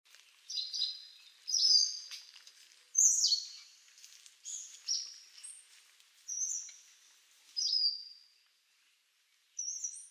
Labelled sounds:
White-naped Brushfinch (Atlapetes albinucha)
- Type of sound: song
- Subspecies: griseipectus
- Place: Campamento El Triunfo, Chiapas, Mexico
- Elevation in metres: 2000
- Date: 2015-03-26 09:35
- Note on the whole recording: in response to playback; interval shortened at 0:38